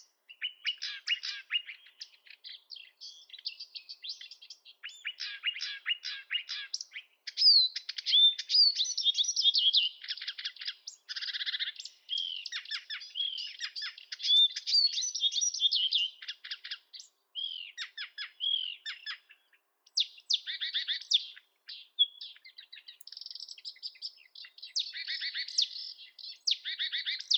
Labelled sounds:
Blyth's Reed Warbler (Acrocephalus dumetorum)
- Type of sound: song